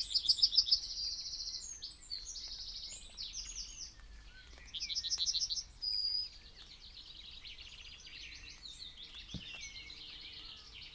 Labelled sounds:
Yellowhammer (Emberiza citrinella)
- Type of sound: song